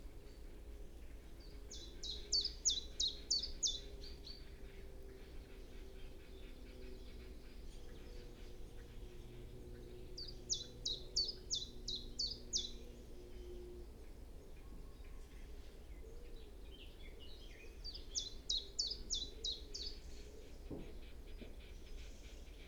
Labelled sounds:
Common Chiffchaff (Phylloscopus collybita)
- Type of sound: song
- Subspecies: collybita
- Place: Ryedale District, (near West Lutton), North Yorkshire, England, United Kingdom
- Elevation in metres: 100
- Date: 2021-04-27 06:49